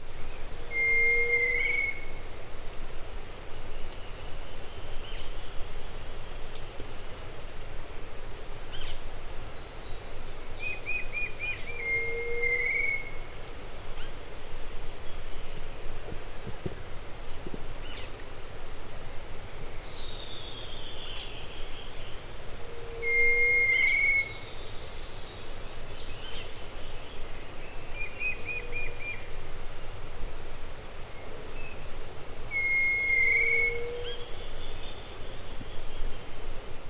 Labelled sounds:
Little Tinamou (Crypturellus soui)
- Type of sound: song
- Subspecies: albigularis
- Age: adult
- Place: Boa Nova, Bahia, Brazil
- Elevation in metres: 600
- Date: 2020-10-17 7:14